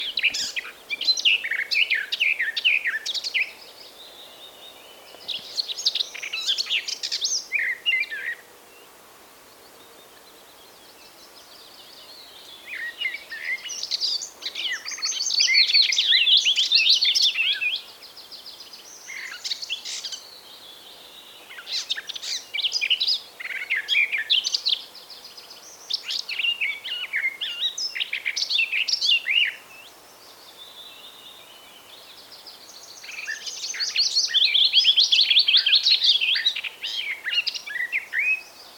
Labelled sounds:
Garden Warbler (Sylvia borin)
- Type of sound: song
- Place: De Zoom - Kalmthoutse Heide (near Kalmthout), Antwerpen, Vlaanderen, Belgium
- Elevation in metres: 20
- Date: 2019-05-01 00:00